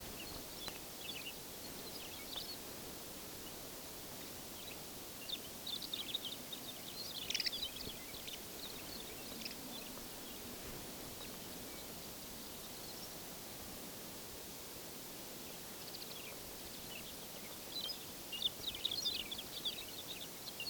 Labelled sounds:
Thick-billed Longspur (Rhynchophanes mccownii)
- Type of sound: call, song
- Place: Kevin Rim, Toole County, Montana, United States
- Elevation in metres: 1200
- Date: 2017-04-23 15:30